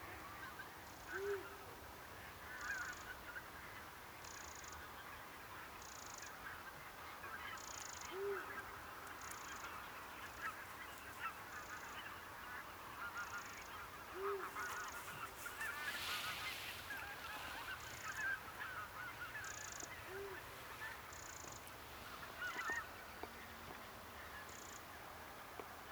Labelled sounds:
Eurasian Eagle-Owl (Bubo bubo)